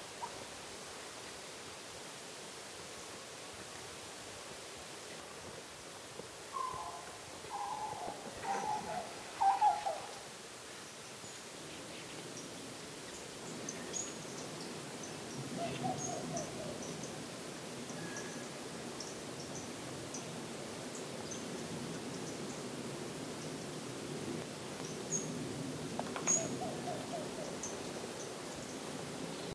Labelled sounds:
White-throated Tapaculo (Scelorchilus albicollis)